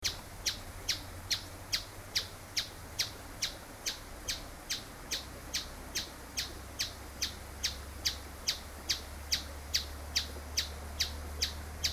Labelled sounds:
Rock Tapaculo (Scytalopus petrophilus)
- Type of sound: song
- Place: Parque Ecologico Quedas do Rio Bonito, Lavras, Minas Gerais, Brazil
- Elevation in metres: 990
- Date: 2012-02-28 16:52
- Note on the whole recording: After playback of S. diamantinensis song. Distance to mic. 2m until pause at 41sec, then moves away. Watched singing from ground. Missed first few notes. Bad river and vehicle noise